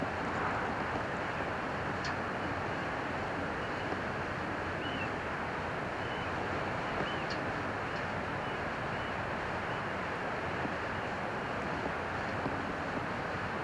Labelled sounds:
Eurasian Oystercatcher (Haematopus ostralegus)
- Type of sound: nocturnal flight call
- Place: Cost ar Reun, Ouessant, Finistère, Bretagne, France
- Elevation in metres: 20
- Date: 2019-09-22 02:00